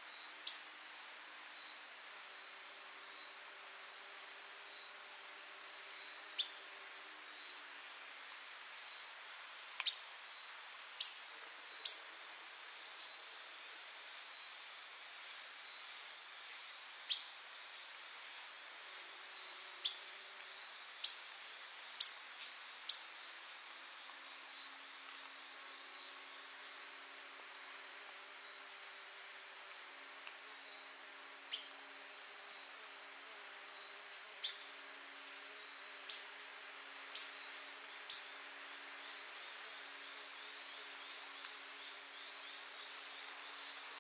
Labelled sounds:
Yellow-olive Flatbill (Tolmomyias sulphurescens)
- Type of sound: song